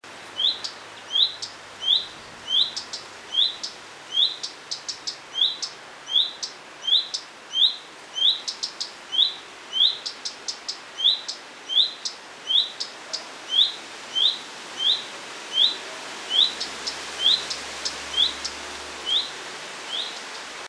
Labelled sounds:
Common Redstart (Phoenicurus phoenicurus)
- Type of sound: alarm call
- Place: Bečov nad Teplou, Karlovarský kraj, Czech Republic
- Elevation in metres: 500
- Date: 2019-07-09 15:19